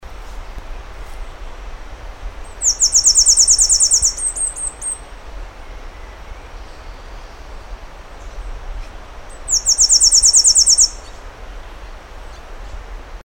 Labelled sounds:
Temminck's Seedeater (Sporophila falcirostris)
- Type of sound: song
- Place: Fazenda Angelim, Ubatuba, S.Paulo State-Brazil, Brazil
- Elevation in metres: 20
- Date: 2007-11-30 10:00